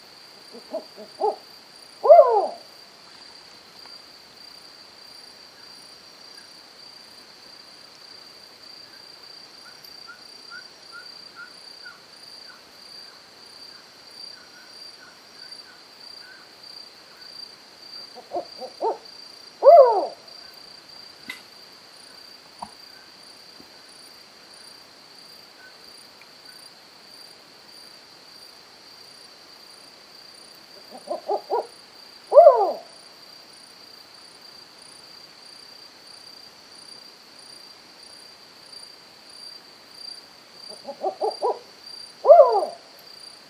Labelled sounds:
Black-banded Owl (Strix huhula)
- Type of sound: song
- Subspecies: huhula
- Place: Santa Rita do Novo Destino, Goiás, Chácara Jayrson, Brazil
- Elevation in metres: 500
- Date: 2019-06-14 6:17